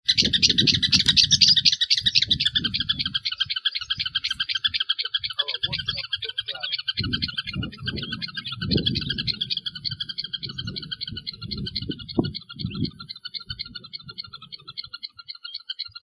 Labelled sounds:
Campo Miner (Geositta poeciloptera)
- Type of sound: flight call
- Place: Patrocínio-MG, Brazil
- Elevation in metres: 1228
- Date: 2013-09-18 17:30